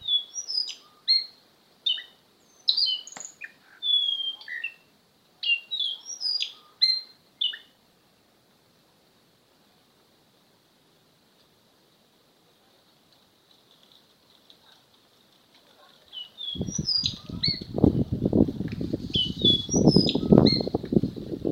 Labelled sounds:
Black Catbird (Melanoptila glabrirostris)
- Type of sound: song